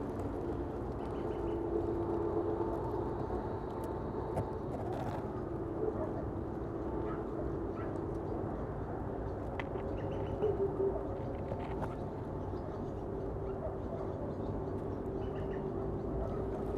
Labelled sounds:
European Green Woodpecker (Picus viridis)
- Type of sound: call
- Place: Mykolaiv, Mykolaivs'kyi district, Lviv Oblast, Ukraine
- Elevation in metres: 280
- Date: 2023-07-11 21:00